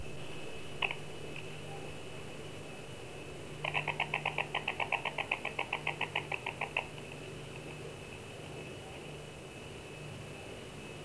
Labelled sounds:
Poecilimon martinae
- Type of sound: calling song
- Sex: male
- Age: adult
- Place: Antalya, Cirali Olimpos (ca. 60 km ssw Antalya) (30° 28' E, 36° 24' N), elev. 10 m, coll. K.-G. Heller, location: loc_HEL00018, Turkey
- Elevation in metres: 10
- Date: 2000-06-07
- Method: studio recording
- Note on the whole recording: original filename: POMT0017.wav, original species name: P. m. martinae, eine Weibchenantwort: P. inflatus? Männchen mit Bat-Detektor